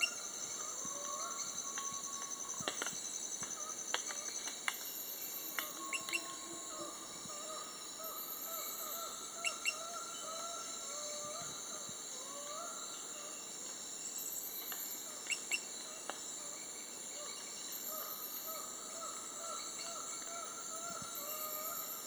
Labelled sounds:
Slaty-backed Forest Falcon (Micrastur mirandollei)
- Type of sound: call